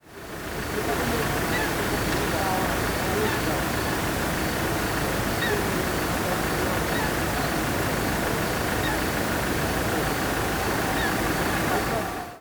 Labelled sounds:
Eurasian Coot (Fulica atra)
- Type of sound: nocturnal flight call
- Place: Castro Marim, Castro Marim, Faro, Portugal
- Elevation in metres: 30
- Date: 2020-04-24 23:11